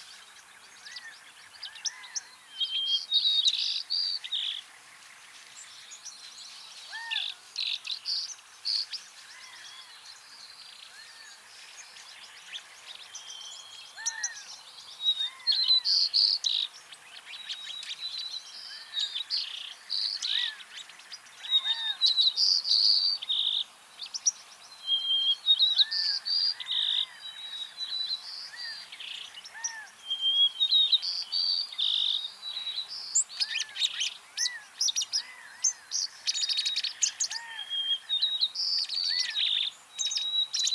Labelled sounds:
White-crowned Sparrow (Zonotrichia leucophrys)